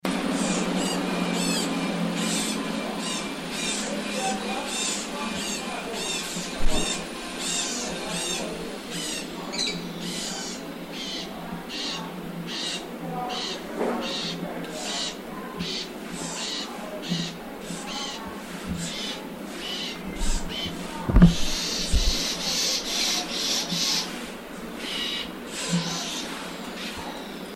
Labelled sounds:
House Wren (Troglodytes aedon)
- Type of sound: nestlings
- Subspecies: musculus
- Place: Interlagos, São Paulo 800 call, calls of, Brazil
- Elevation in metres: 2
- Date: 2011-01-28 15:00